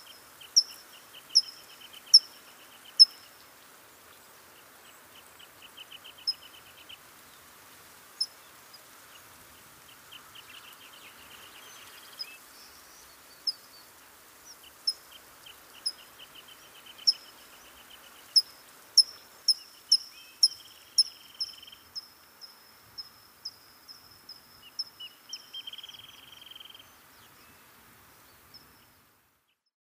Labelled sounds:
California Towhee (Melozone crissalis)